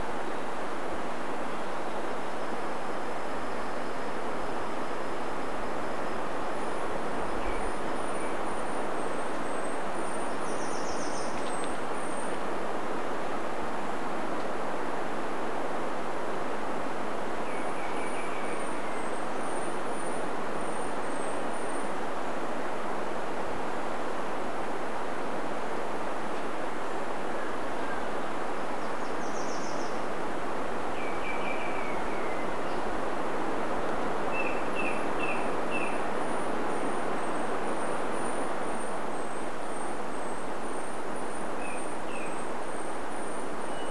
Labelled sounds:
Olive-striped Flycatcher (Mionectes olivaceus)
- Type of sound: song